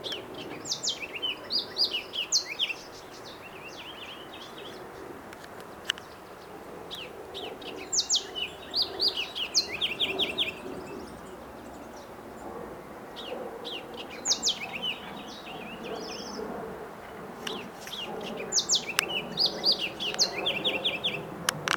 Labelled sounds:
House Wren (Troglodytes aedon)
- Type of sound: song